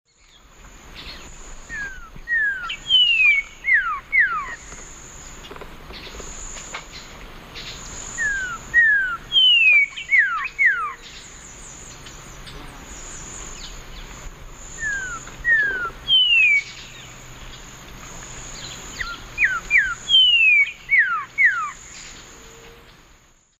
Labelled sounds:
Blue-grey Saltator (Saltator coerulescens)
- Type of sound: song
- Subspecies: azarae
- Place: Sucumbíos: 'Sacha Lodge', n bank Río Napo, Ecuador
- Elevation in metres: 220